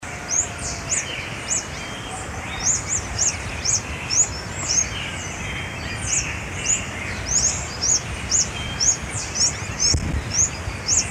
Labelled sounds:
Rufous-chested Tanager (Thlypopsis ornata)
- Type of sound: group chatter
- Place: Azuay: upper Yunguilla Valley, Ecuador
- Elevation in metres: 1750
- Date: 1999-05-07